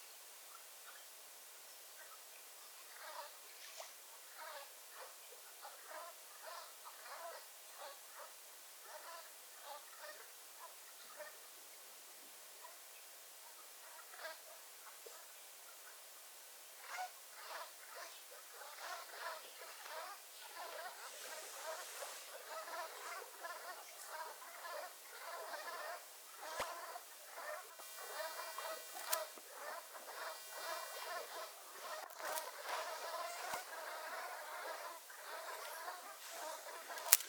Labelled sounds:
Brant Goose (Branta bernicla)
- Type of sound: alarm call